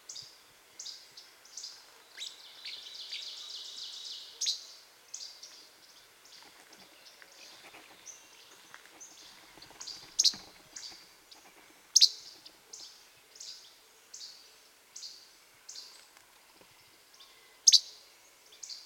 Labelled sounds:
Least Flycatcher (Empidonax minimus)